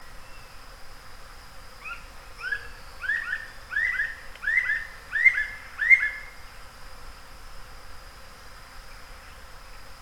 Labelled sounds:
White-eyed Attila (Attila bolivianus)
- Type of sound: song
- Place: Pantanal, Porto Jofre area, Mato Grosso, Brazil
- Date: 2005-07-29 08:45
- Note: ID certainty 100%. (Archiv. tape 377 side A track 40 seq. C)